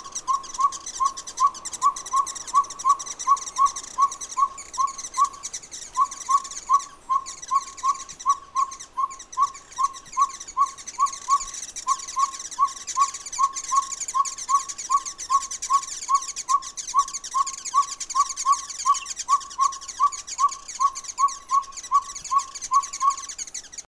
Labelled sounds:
Costa Rican Pygmy Owl (Glaucidium costaricanum)
- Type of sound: song